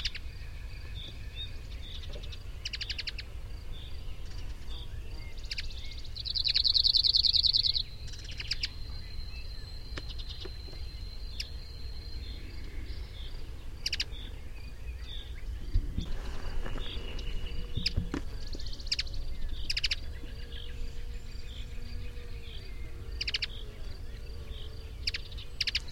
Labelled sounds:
Cirl Bunting (Emberiza cirlus)
- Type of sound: song